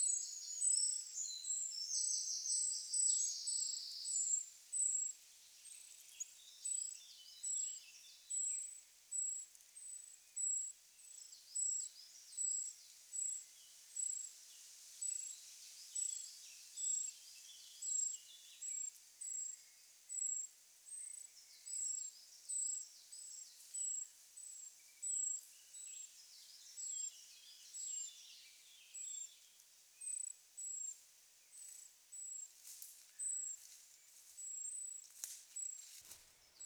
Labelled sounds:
Eurasian Treecreeper (Certhia familiaris)
- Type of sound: call